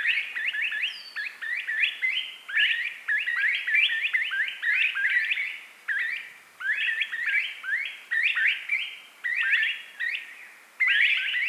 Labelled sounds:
Blue-backed Manakin (Chiroxiphia pareola)
- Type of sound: chorus